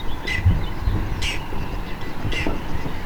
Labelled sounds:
Whiskered Tern (Chlidonias hybrida)
- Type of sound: flight call
- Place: Brandenburg (near Schwedt/Oder), Gryfino County, Brandenburg, Germany
- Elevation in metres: 0
- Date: 2017-05-20 06:30